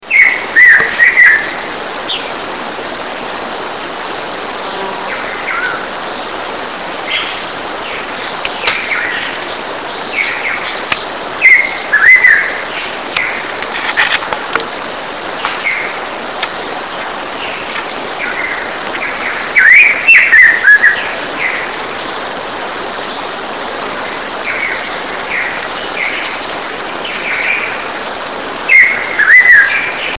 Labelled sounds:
Black-throated Grosbeak (Saltator fuliginosus)
- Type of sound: song
- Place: Morro do Sapo, PNSI, Blumenau, Santa Catarina, Brazil
- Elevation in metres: 360
- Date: 2007-12-18